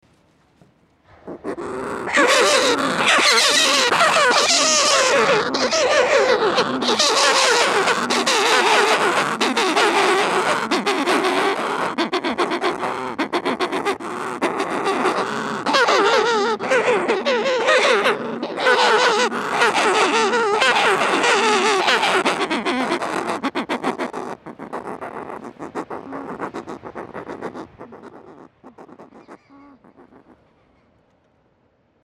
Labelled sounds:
Short-tailed Shearwater (Ardenna tenuirostris)
- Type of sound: song
- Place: Neck Game Reserve, Bruny Island, Tasmania, Australia
- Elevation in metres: 10
- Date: 2016-01-21 22:30
- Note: 'song' from a bird in its burrow on a steep slope well above the water. See in the spotlight shortly after this recording was made. Recording made with the mic placed near the mouth of the burrow